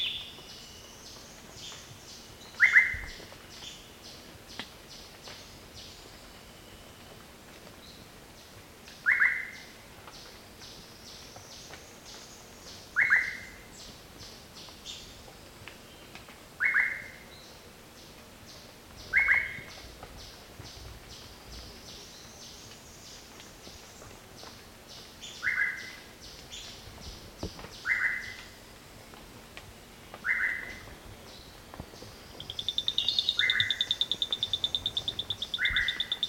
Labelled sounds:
Schwartz's Antthrush (Chamaeza turdina)
- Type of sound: call